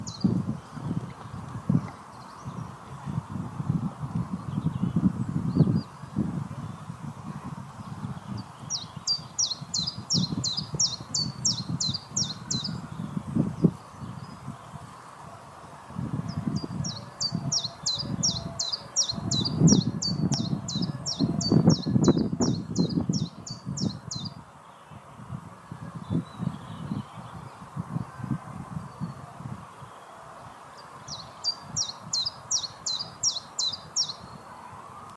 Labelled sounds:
Common Chiffchaff (Phylloscopus collybita)
- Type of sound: song
- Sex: male
- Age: adult
- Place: Great Britain (near Wembley), Greater London, England, United Kingdom
- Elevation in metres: 50
- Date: 2021-03-30 14:30